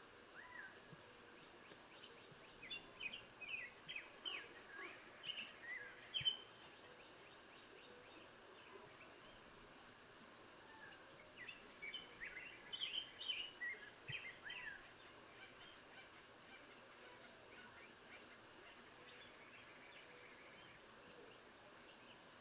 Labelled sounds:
Acorn Woodpecker (Melanerpes formicivorus)